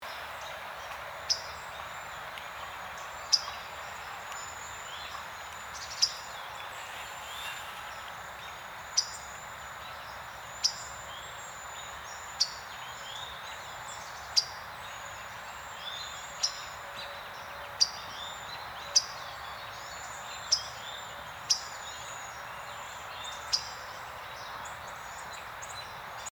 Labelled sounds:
Northern Waterthrush (Parkesia noveboracensis)
- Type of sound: call
- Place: West Lucas (near Coralville), Johnson County, Iowa, United States
- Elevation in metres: 200
- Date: 2019-10-04 08:00